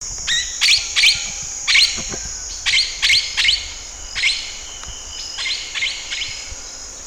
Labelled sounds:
Blue-headed Parrot (Pionus menstruus)
- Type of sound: flight call
- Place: Caracaraí, Roraima, Brazil
- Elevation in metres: 100
- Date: 2016-01-20 09:00